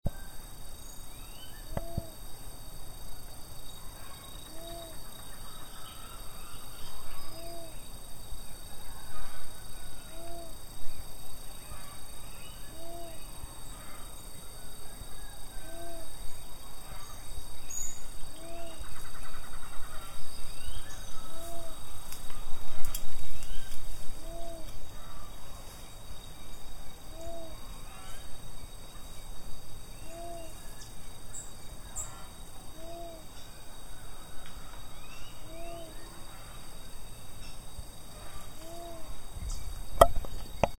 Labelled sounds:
Grey-headed Dove (Leptotila plumbeiceps)
- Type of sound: call
- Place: Bio-Parque Paradise, Santa Cruz de Yojoa, Cortés, Honduras
- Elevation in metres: 650
- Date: 2015-02-01 07:00